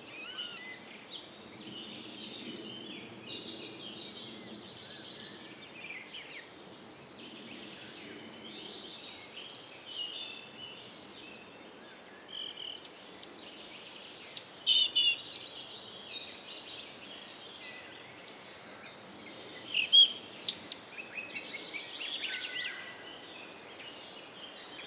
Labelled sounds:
Collared Flycatcher (Ficedula albicollis)
- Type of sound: song